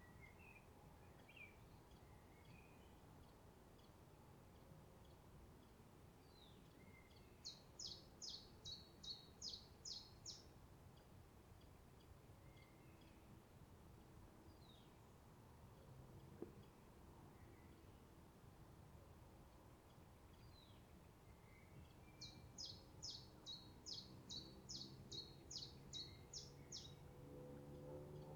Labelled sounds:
Common Chiffchaff (Phylloscopus collybita)